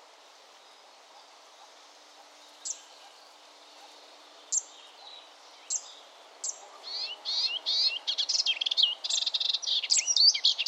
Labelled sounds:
Melodious Warbler (Hippolais polyglotta)
- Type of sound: song